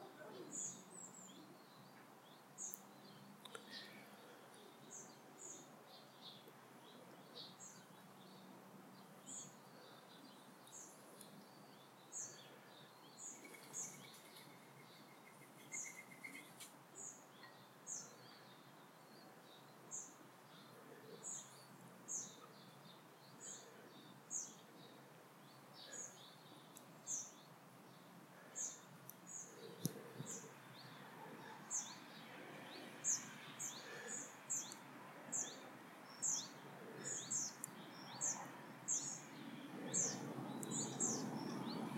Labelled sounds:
Spotted Flycatcher (Muscicapa striata)
- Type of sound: call